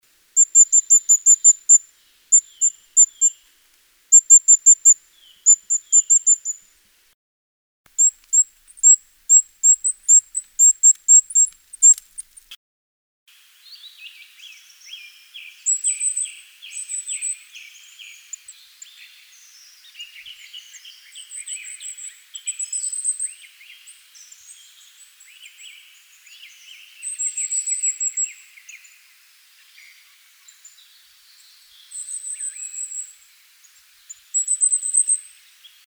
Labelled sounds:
Common Firecrest (Regulus ignicapilla)
- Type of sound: call
- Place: Tarnawa Niżna, Bieszczady Mountains, Poland
- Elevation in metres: 800
- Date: 2011-03-27 14:00
- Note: 0-7s - R. ignicapilla 8 -12s - R. regulus 13-37s - R. regulus and R. ignicapilla Record prepared for comparison of calls both species